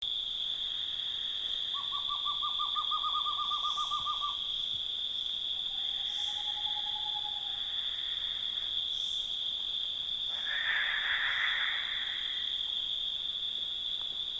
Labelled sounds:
'Santa Marta' Screech-Owl (Megascops sp)
- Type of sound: calls or song of pair
- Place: RNA El Dorado, Sierra de Santa Marta, Magdalena, Colombia
- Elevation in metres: 1900
- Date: 2010-02-08 20:45
- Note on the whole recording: This is an undescribed taxon without a proper scientific name until such time as the SACC recognises this newly discovered taxon